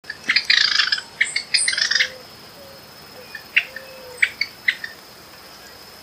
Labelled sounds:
Rusty-fronted Tody-Flycatcher (Poecilotriccus latirostris)
- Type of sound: song
- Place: Reserva do Setor Sítio de Recreio Caraíbas-Goiânia, Goiás, Brazil
- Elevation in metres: 750
- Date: 2018-10-03 8:22